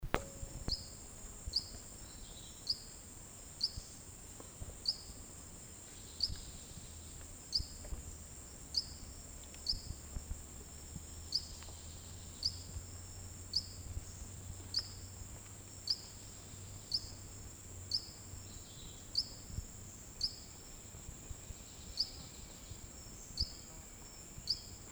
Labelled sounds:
Black-capped Pygmy Tyrant (Myiornis atricapillus)
- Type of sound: call
- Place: 17km NW Pedro Vicente Maldonado, Pichincha, Ecuador
- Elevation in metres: 300
- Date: 1997-07-12 07:50